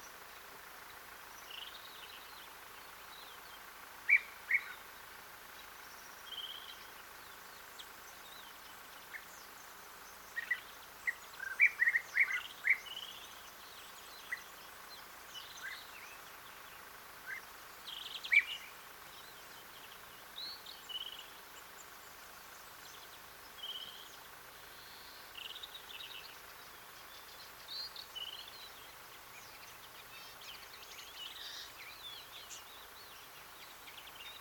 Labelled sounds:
European Bee-eater (Merops apiaster)